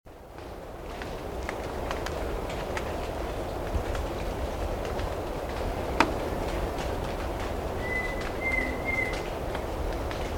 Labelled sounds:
White-bellied Antpitta (Grallaria hypoleuca)